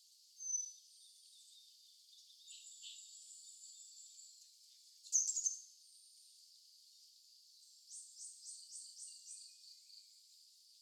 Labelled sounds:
Cryptic Flycatcher (Ficedula crypta)